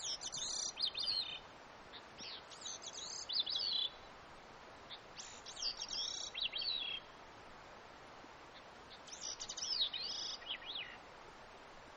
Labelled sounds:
Grey-cheeked Thrush (Catharus minimus)
- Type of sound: song
- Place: Nutuvukti Lake South, Alaska, United States
- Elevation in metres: 218
- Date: 2014-06-12